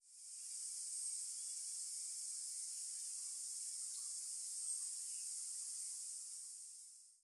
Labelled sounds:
Asian Brown Flycatcher (Muscicapa dauurica)
- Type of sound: call
- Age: adult
- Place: Bokor National Park, road up to top, Kampot Province, Cambodia
- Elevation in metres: 750
- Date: 2023-02-07 12:00